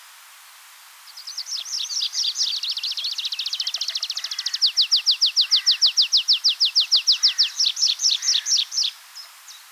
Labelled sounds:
Tree Pipit (Anthus trivialis)
- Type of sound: song
- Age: adult
- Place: Haspelmoor, Oberbayern, Bayern, Germany
- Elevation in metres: 550
- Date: 2018-04-17 08:30